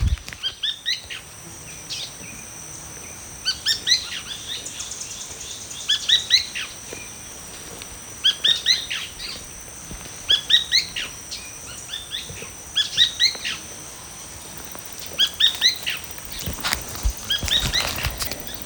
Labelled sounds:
Rufous-breasted Spinetail (Synallaxis erythrothorax)
- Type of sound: song
- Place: La Esmeralda, Santa María Chimalapa, Oaxaca, Mexico
- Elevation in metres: 100
- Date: 2022-11-24 11:14